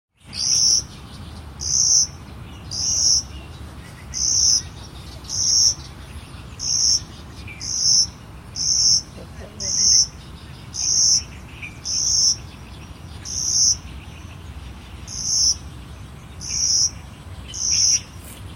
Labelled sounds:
Baikal Bush Warbler (Locustella davidi)
- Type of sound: song
- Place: Olympic Forest Park, Beijing, China
- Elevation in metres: 40
- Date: 2014-05-28 06:30